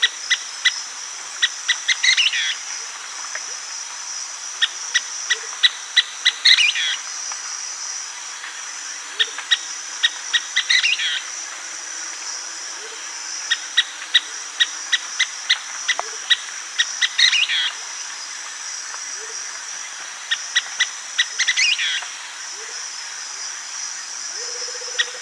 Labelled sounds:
Grey-capped Flycatcher (Myiozetetes granadensis)